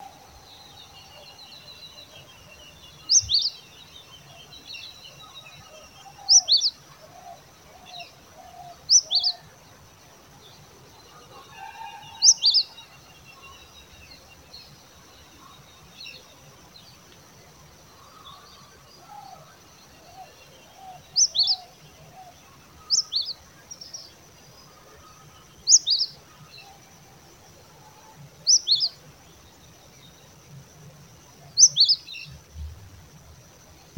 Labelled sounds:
Indian Robin (Copsychus fulicatus)
- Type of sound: song
- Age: adult
- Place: Bodinayakanur, Theni, Tamil Nadu, India
- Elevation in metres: 360
- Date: 2021-04-09 18:30